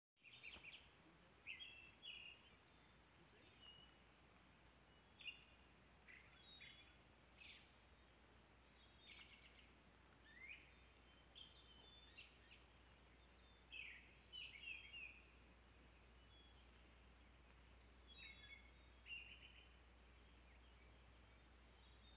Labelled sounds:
Black Thrush (Turdus infuscatus)
- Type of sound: song
- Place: Manzanillo, Villa Aldama, Veracruz, Mexico
- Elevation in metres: 2300
- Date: 2017-05-13 06:30